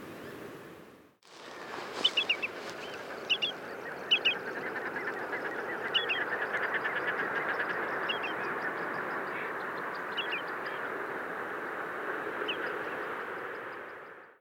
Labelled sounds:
Lesser Yellowlegs (Tringa flavipes)
- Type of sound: call